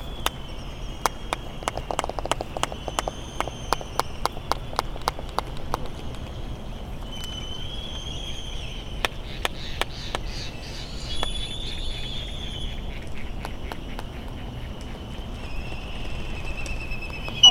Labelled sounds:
Laysan Albatross (Phoebastria immutabilis)